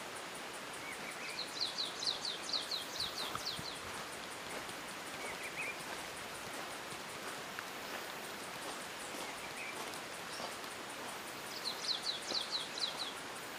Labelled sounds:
Stripe-tailed Yellow Finch (Sicalis citrina)
- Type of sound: song
- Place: Aparecida de Goiânia, ( Serra das Areias), Brazil
- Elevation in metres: 850
- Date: 2023-03-12 9:58
- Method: in the hand